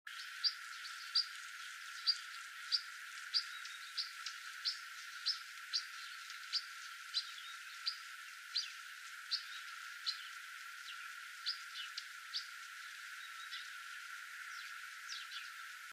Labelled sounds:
European Pied Flycatcher (Ficedula hypoleuca)
- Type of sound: call
- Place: parque del alamillo, sevilla, andalucía, Spain
- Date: 2015-09-28
- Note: Migrante reponiendo fuerzas. En el paso otoñal esta especie es más abundante que en el primaveral. La vegetación de este parque se ha basado en árboles y arbustos autóptonos, y además se ha aprovechado el curso del río Guadalquivir, que corre cerca de él, para hacerle dos lagunas. por estos motivos hay mucha diversidad ornitológica en el lugar